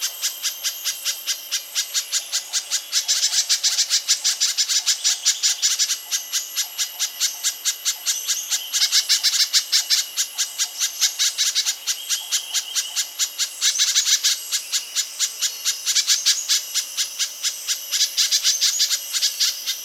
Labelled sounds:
Little Spiderhunter (Arachnothera longirostra)